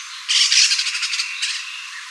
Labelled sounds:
Common Starling (Sturnus vulgaris)
- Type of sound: aberrant, call
- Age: adult
- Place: Aix-en-Provence, Bouches-du-Rhône, Provence-Alpes-Côte d'Azur, France
- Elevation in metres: 120
- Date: 2020-05-23 06:00